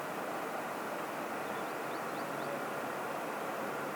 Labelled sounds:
Green Sandpiper (Tringa ochropus)
- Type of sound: nocturnal flight call
- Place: Montpellier, Hérault, Occitanie, France
- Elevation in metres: 30
- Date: 2020-04-02 20:40